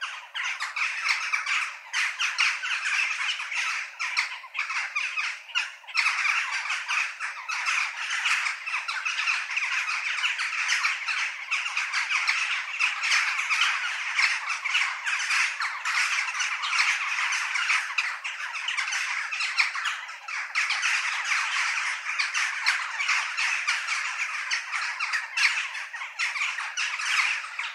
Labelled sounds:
Western Jackdaw (Coloeus monedula)
- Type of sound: call